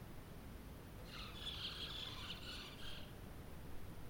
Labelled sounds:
Little Owl (Athene noctua)
- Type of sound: alarm call
- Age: adult
- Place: Noailles, Tarn, Occitanie, France
- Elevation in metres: 260
- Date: 2019-02-24 20:00